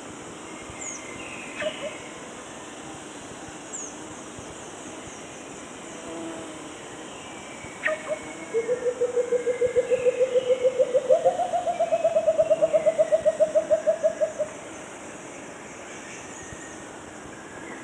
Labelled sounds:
Philippine Coucal (Centropus viridis)